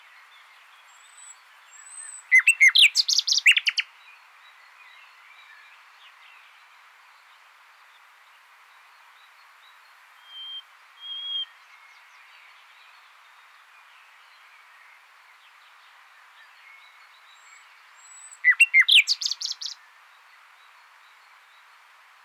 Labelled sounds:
Common Nightingale (Luscinia megarhynchos)
- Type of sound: song
- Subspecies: africana
- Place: Shalikiantkari, Mtskheta-Mtianeti, Georgia
- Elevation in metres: 850
- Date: 2019-06-01 16:00